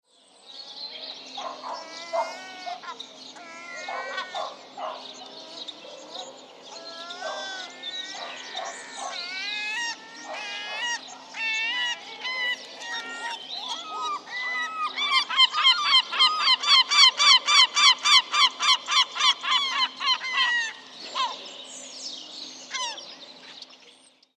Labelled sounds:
Yellow-legged Gull (Larus michahellis)
- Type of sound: call, long call of a pair perched on the top of a roof
- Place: Parque da música, Lagoa do auditorio, Santiago, Galicia, Spain
- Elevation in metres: 240
- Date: 2022-02-27 12:30